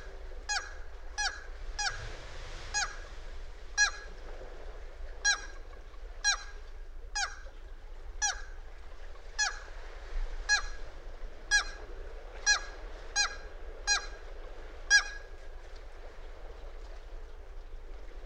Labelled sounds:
Black-legged Kittiwake (Rissa tridactyla)
- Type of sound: call